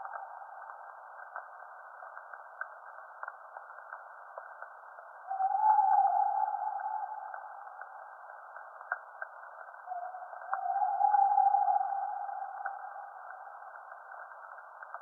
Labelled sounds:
Tawny Owl (Strix aluco)
- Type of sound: song